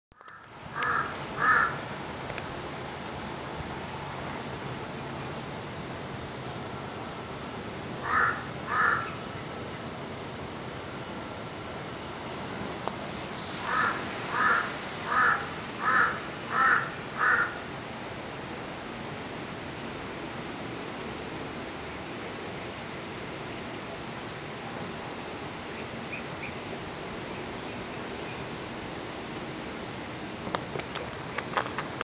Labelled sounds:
Large-billed Crow (Corvus macrorhynchos)
- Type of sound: call
- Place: Clark, Mabalacat City, Pampanga, Central Luzon, Philippines
- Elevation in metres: 200
- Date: 2014-01-09 17:08
- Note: The bird is calling from the lower branches of Casuarina equisetifolia, growing along the side of the road in a hot spring leisure park